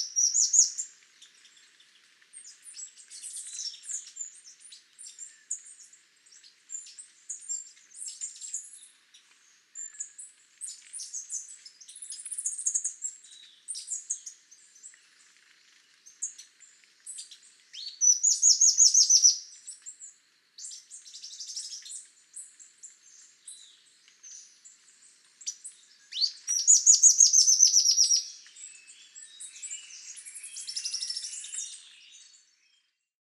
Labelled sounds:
Sooty-capped Bush Tanager (Chlorospingus pileatus)